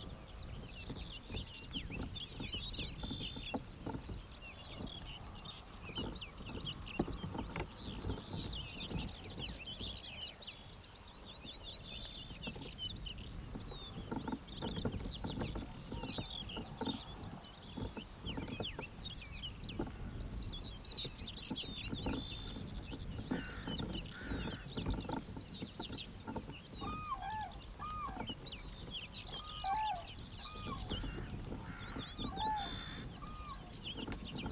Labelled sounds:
Ortolan Bunting (Emberiza hortulana)
- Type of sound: song